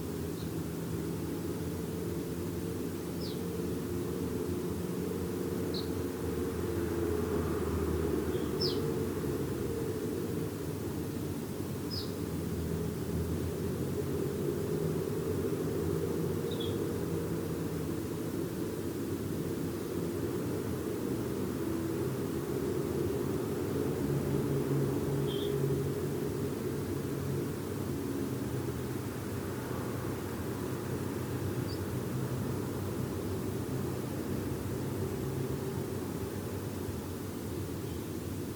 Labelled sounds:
Ortolan Bunting (Emberiza hortulana)